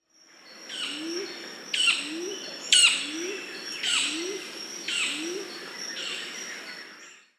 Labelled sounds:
Metallic Starling (Aplonis metallica)
- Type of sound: flight call
- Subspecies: metallica
- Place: Daintree National Park (near Kimberley), Queensland, Australia
- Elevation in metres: 160
- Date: 2013-11-04 06:00